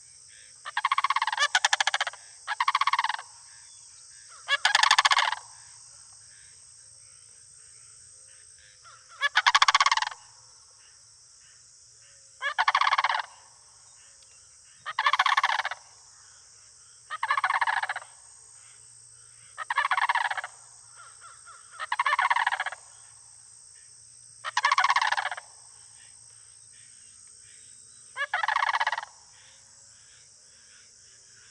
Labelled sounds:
Sandhill Crane (Antigone canadensis)
- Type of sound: call